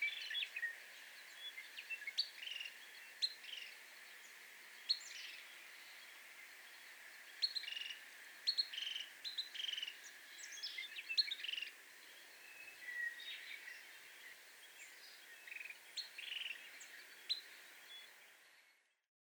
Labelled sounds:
Pygmy Nuthatch (Sitta pygmaea)
- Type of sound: call